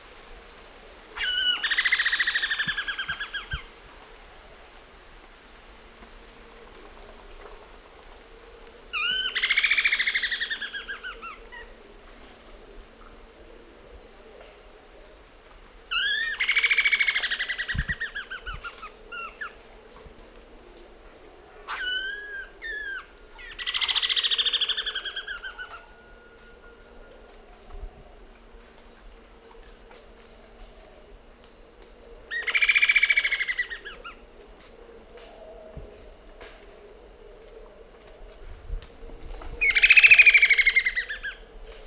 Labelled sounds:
Amazonian Barred Woodcreeper (Dendrocolaptes certhia)
- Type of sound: song
- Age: adult
- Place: Xinguara, Xinguara, Pará, Brazil
- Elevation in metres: 240
- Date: 2018-10-13 15:47